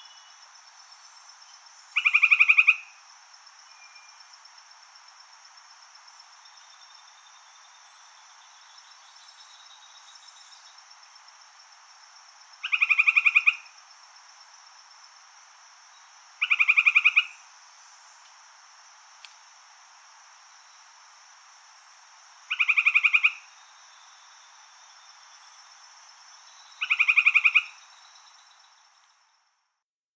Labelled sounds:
White-crowned Tapaculo (Scytalopus atratus)
- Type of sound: song